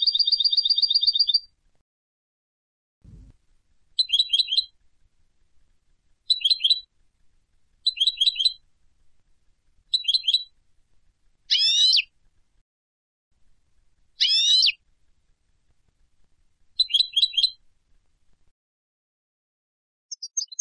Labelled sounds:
European Goldfinch (Carduelis carduelis)
- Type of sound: song